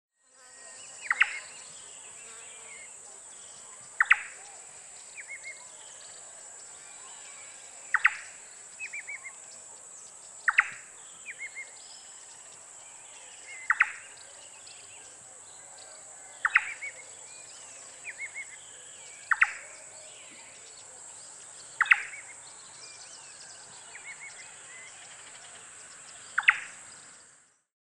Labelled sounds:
Crimson-breasted Shrike (Laniarius atrococcineus)
- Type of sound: song
- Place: Okavango river area, Rundu, Namibia
- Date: 2016-11-17 7:30